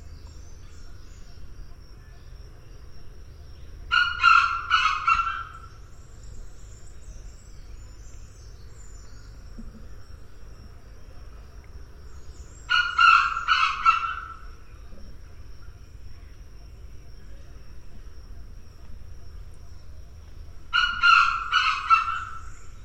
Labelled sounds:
Grey Junglefowl (Gallus sonneratii)
- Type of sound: call